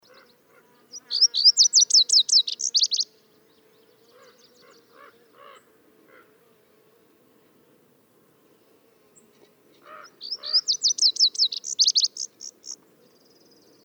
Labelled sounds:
Lazuli Bunting (Passerina amoena)
- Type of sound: song
- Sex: male
- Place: Blue Ridge Rd, Solano County, California, United States
- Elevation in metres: 750
- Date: 2023-05-09 10:50
- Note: Each Laz Bunting recordings in this Mix Canyon-Blue Ridge set on 5-9-23 is a different individual